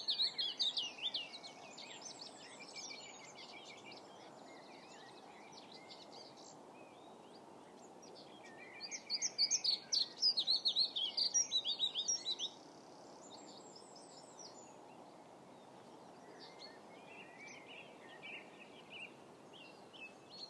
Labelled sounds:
Willow Warbler (Phylloscopus trochilus)